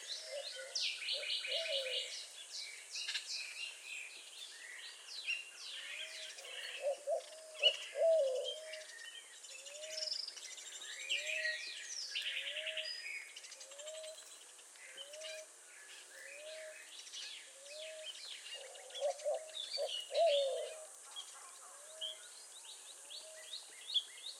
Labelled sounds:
Streak-backed Oriole (Icterus pustulatus)